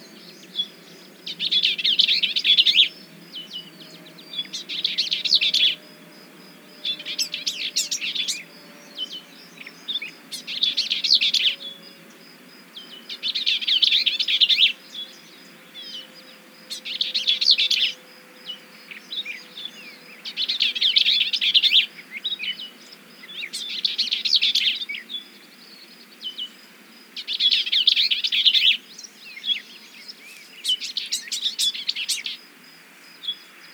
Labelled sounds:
Bell's Vireo (Vireo bellii)
- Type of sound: song